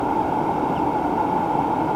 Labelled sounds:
Common Chaffinch (Fringilla coelebs)
- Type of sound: nocturnal flight call
- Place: Ussac, Corrèze, Nouvelle-Aquitaine, France
- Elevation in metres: 170
- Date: 2021-01-01 21:30
- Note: Linaria cannabina or Chloris choris?